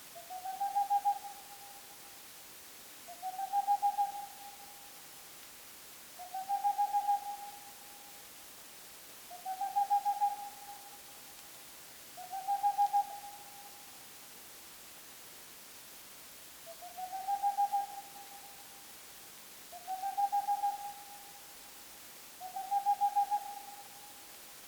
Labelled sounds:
Boreal Owl (Aegolius funereus)